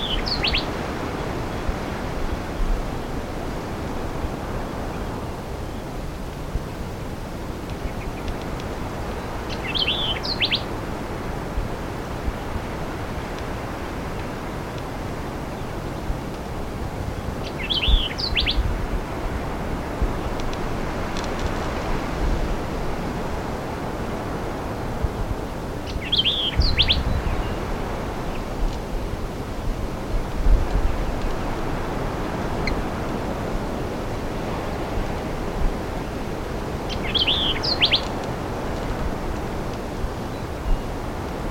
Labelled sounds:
White-eyed Vireo (Vireo griseus)
- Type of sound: song